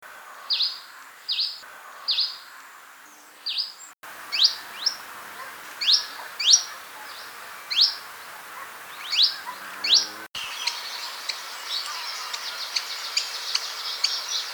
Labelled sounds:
Canary Islands Chiffchaff (Phylloscopus canariensis)
- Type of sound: call
- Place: Chanajiga Laurel forest, Tenerife, Canary Islands., Spain
- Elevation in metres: 1100
- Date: 2010-03-07 14:00
- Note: 3 different types of calls